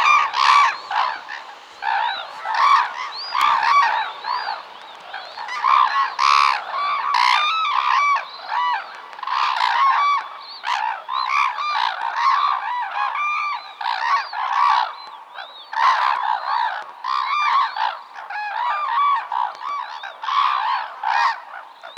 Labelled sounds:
Red-crowned Crane (Grus japonensis)